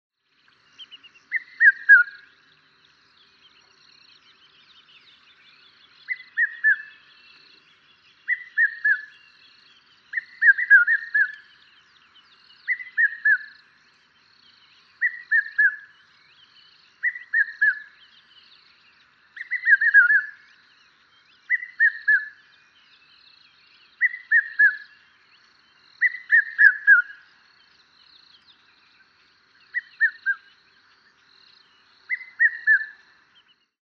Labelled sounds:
Red-chested Cuckoo (Cuculus solitarius)
- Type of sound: song
- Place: Polokwane Game Reserve, Polokwane, Limpopo, South Africa
- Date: 2013-02-04 07:00